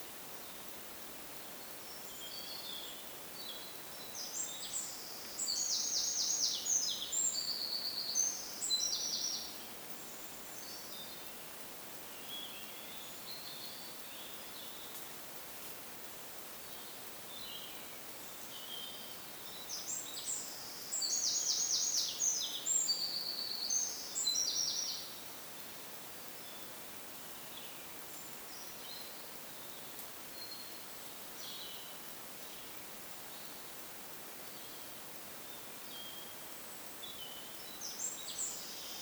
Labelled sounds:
Eurasian Wren (Troglodytes troglodytes)
- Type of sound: song